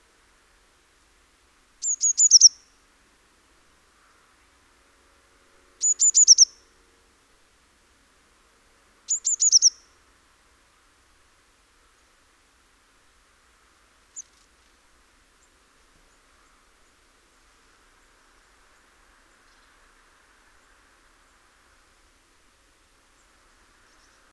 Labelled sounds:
Eurasian Blue Tit (Cyanistes caeruleus)
- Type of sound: song